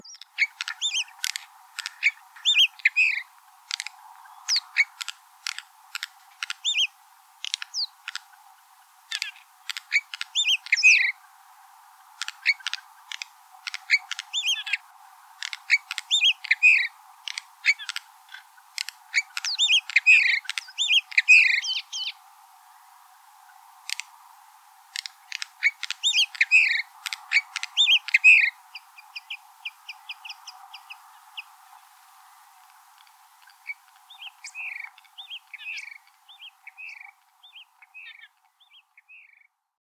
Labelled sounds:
Banded Martin (Neophedina cincta)
- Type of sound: Wind noise, call
- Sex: female, male
- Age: adult
- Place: City of Matlosana (near Klerksdorp), Southern DC, North West, South Africa
- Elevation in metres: 1400
- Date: 2021-10-17 07:00
- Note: Calling from fence along tar road. The Martins are attacking an Ant-eating Chat. The Chat is singing its normal song, the Martins are making the sound like an electric wire that is shorting. They do this when there is competition at nesting sites as they both use the same type of nests